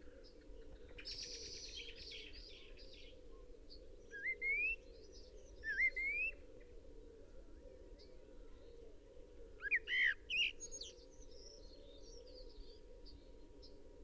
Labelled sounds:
Common Blackbird (Turdus merula)
- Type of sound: song